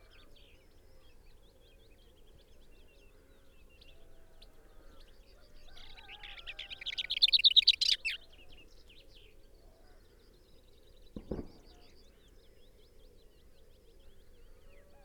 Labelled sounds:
Lesser Whitethroat (Curruca curruca)
- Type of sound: song